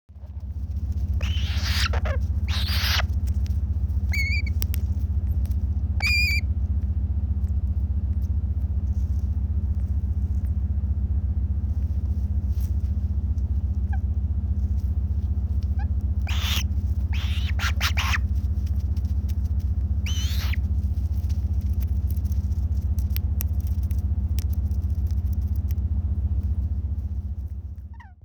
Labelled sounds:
Magellanic Diving Petrel (Pelecanoides magellani)
- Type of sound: alarm call, call
- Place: Magallanes and Chilean Antarctica, Chile
- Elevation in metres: 0
- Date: 2024-03-16 07:30